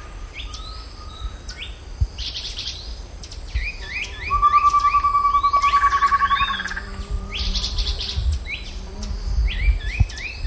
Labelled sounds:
Amazonian Pygmy Owl (Glaucidium hardyi)
- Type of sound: song